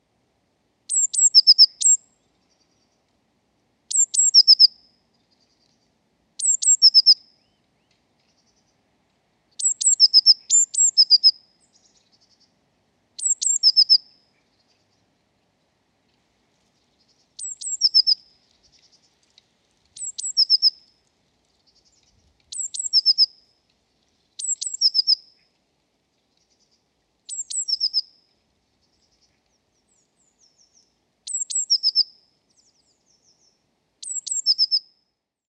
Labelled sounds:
Eurasian Blue Tit (Cyanistes caeruleus)
- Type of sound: call
- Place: Bådahällan, Umeå Municipality, Västerbotten County, Sweden
- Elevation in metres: 0
- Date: 2023-03-27 08:00